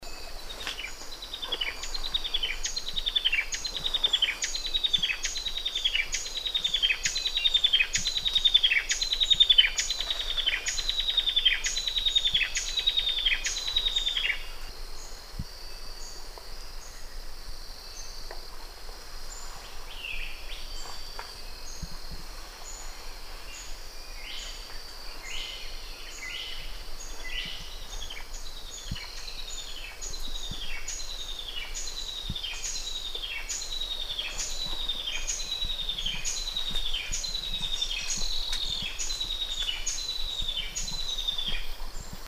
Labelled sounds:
Spotted Jewel-babbler (Ptilorrhoa leucosticta)
- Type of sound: call
- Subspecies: leucosticta
- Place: Indonesia Garden House, Arfak Mountains, Papua, Indonesia
- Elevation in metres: 1700
- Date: 2009-07-14 08:00